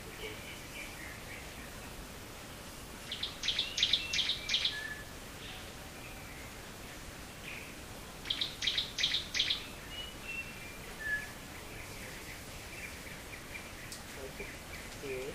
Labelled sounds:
Grey-backed Camaroptera (Camaroptera brevicaudata)
- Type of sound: call